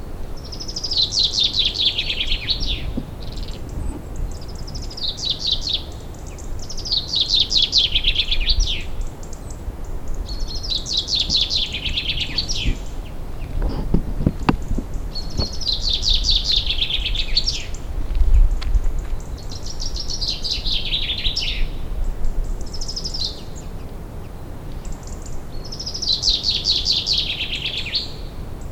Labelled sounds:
Common Chaffinch (Fringilla coelebs)
- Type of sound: song